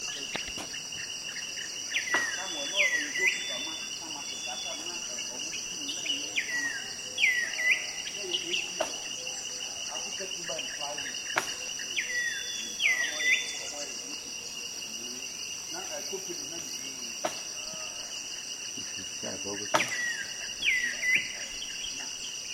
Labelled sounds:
African Emerald Cuckoo (Chrysococcyx cupreus)
- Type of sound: song
- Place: Kakum NP (walkway), Ghana
- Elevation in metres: 220
- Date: 2017-11-24 07:16